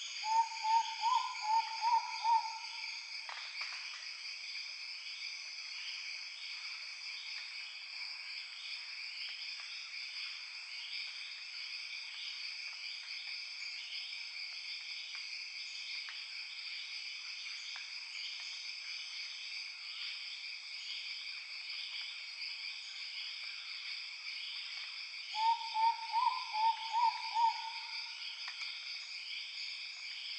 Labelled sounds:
Spotted Antpitta (Hylopezus macularius)
- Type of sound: song